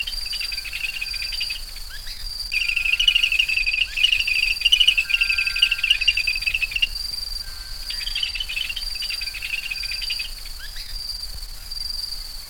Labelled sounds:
Russet-crowned Crake (Rufirallus viridis)
- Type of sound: song
- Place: Soldier's Monument area, Bolivar, Venezuela
- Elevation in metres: 1200
- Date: 1994-10-20 05:40
- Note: ID certainty 100%. (Archiv. tape 13 side A track 18 seq. A)